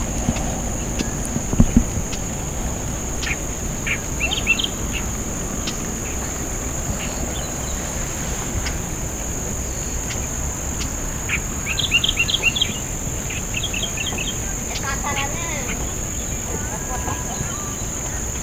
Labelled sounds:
Australian Reed Warbler (Acrocephalus australis)
- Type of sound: song
- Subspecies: sumbae
- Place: Kavieng Airport, Kavieng District, New Ireland Province, Papua New Guinea
- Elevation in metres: 10
- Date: 2014-02-18 08:30
- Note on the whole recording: Singing from tall grass within airport fence